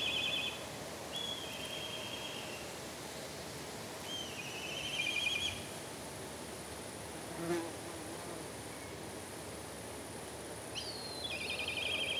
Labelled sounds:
Black Kite (Milvus migrans)
- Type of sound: call